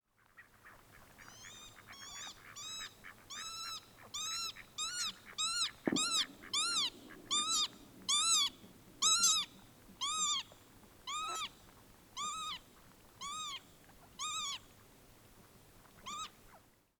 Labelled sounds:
Northern Lapwing (Vanellus vanellus)
- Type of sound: call, flight call
- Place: Gmina Krzywiń (near Krzywiń), Powiat kościański, Wielkopolskie, Poland
- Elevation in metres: 70
- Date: 2021-08-11 23:49